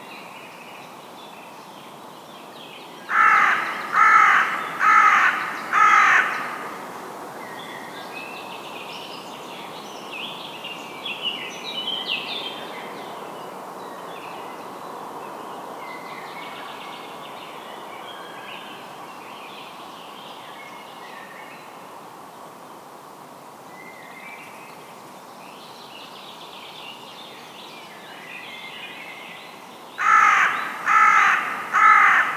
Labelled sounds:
Carrion Crow (Corvus corone)
- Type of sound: call